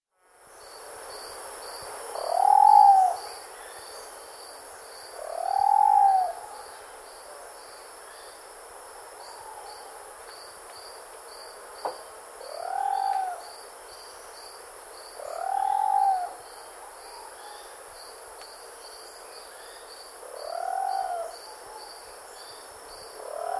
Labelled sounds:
Ruddy Pigeon (Patagioenas subvinacea)
- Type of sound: call
- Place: Montalban La Rosa Mountains, Carabobo, Venezuela
- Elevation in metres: 1100
- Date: 2007-07-25 10:00
- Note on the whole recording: ID certainty 100%. (Archiv. tape 510 side A track 110 seq. A)